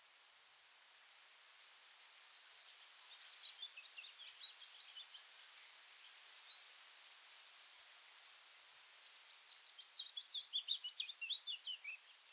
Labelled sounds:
Willow Warbler (Phylloscopus trochilus)
- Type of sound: song
- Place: Palmers Cross, Surrey, England, United Kingdom
- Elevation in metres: 90
- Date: 2019-09-08 07:15